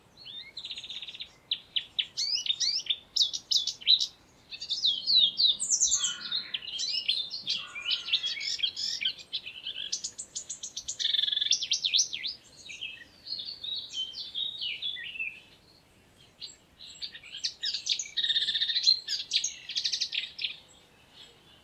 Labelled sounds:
Marsh Warbler (Acrocephalus palustris)
- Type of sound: song
- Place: Dahme-Spreewald (near Königs Wusterhausen), Brandenburg, Germany
- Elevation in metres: 30
- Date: 2020-05-31 09:15